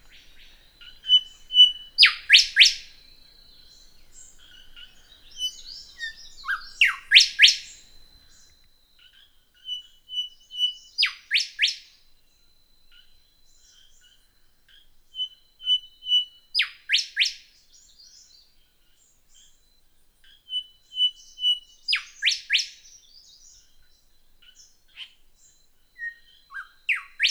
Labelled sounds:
Hooded Whistler (Pachycephala implicata)
- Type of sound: song